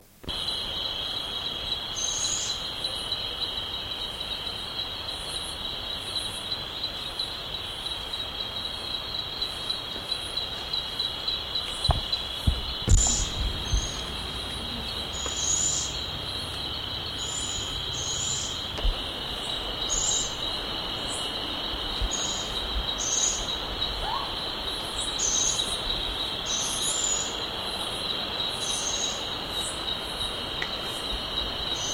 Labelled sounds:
Sunda Scops Owl (Otus lempiji)
- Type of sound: call
- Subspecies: lempiji
- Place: Java, Cibodas NP, Indonesia
- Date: 1998-07-25
- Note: Previously published on AVoCet as AV5373. Certainty: 100%. ID determined by: description [Ed.: screeches of begging juvs]. GPS: estimate from Google Earth. Habitat: not far from the forest edge